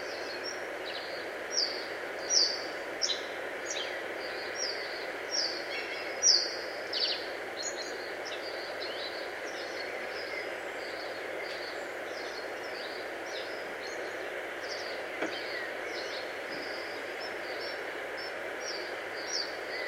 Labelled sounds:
Common Reed Bunting (Emberiza schoeniclus)
- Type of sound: song